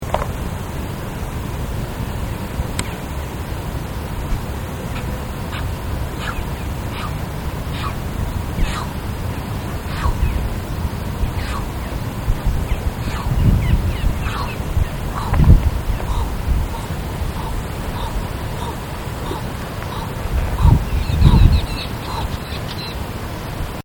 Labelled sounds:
Kai Coucal (Centropus spilopterus)
- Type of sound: alarm call?
- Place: Taman Anggrek, Kai Kecil, Indonesia
- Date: 1994-04-25 10:25